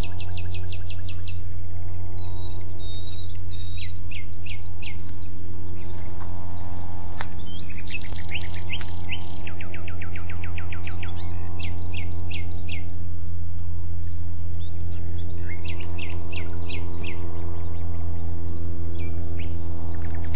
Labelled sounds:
Common Nightingale (Luscinia megarhynchos)
- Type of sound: song